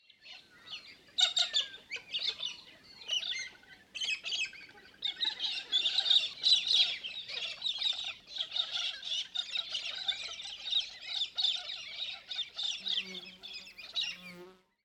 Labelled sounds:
Galah (Eolophus roseicapilla)
- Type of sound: call, flight call
- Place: Longreach, Queensland, Australia
- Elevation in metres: 190
- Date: 2014-03-27 16:00